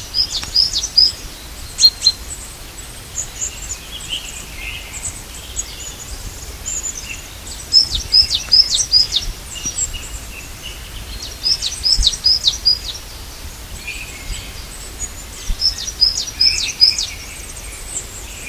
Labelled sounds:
Coal Tit (Periparus ater)
- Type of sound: song